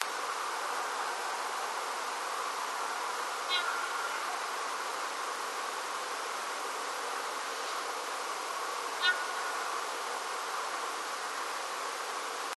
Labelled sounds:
Bar-headed Goose (Anser indicus)
- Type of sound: nocturnal flight call
- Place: Bremerhaven, Bremen, Germany
- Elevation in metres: 10
- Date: 2022-04-27 03:00